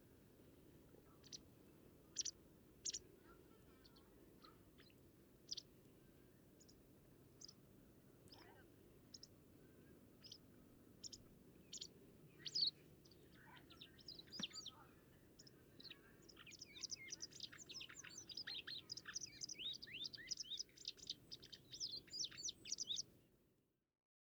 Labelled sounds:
White Wagtail (Motacilla alba)
- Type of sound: song